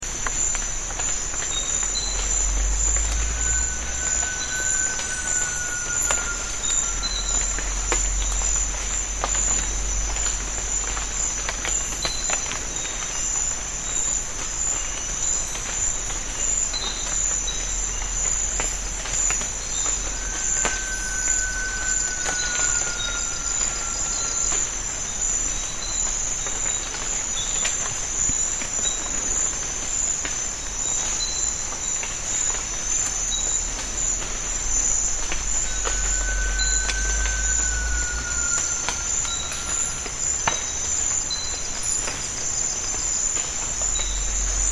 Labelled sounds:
White-winged Potoo (Nyctibius leucopterus)
- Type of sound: song
- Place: Paragominas, PA, Brazil, Bacia 549
- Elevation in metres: 549